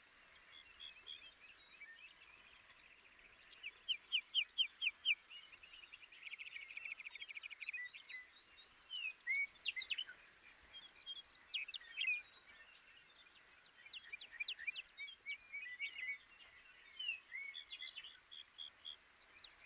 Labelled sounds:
Lark Bunting (Calamospiza melanocorys)
- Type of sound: song